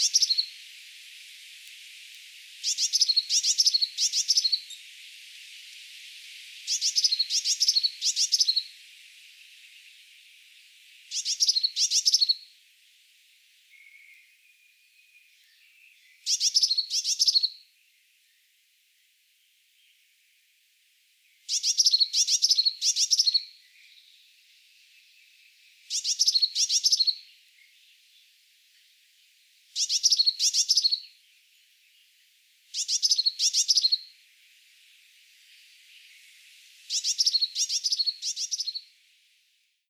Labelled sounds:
Azure Tit (Cyanistes cyanus)